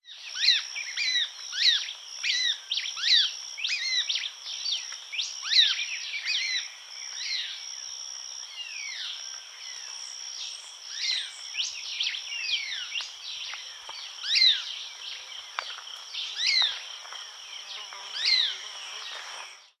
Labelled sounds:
Maranon Spinetail (Synallaxis maranonica)
- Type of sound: song
- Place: Chirinos road, Cajamarca, Peru
- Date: 2007-12-27 06:30
- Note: ID certainty 100%. (Archiv. tape 522 side A track 131 seq. A)